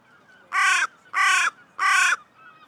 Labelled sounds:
Carrion Crow (Corvus corone)
- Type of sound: call
- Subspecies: corone
- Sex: female
- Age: adult
- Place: Botanical school, Jardin des Plantes, Paris, Île-de-France, France
- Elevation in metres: 40
- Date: 2019-11-23 17:00
- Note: W003 (adult female) cawing in territorial display against intruders. Background noises: flock of herring gulls Distance: <2m Equipment: Tascam DR-100mkIII + Sennheiser ME66/K6 + Rycote Super Softie Edits: none